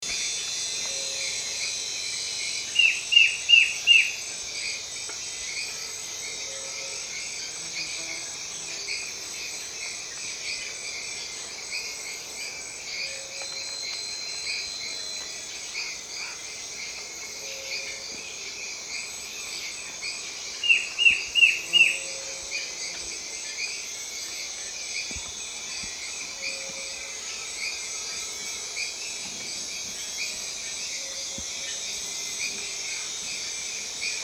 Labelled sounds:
Black-headed Antbird (Percnostola rufifrons)
- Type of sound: song
- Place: Itacoatiara, Itacoatiara, Amazonas, Brazil
- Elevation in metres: 20
- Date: 2018-12-07 07:00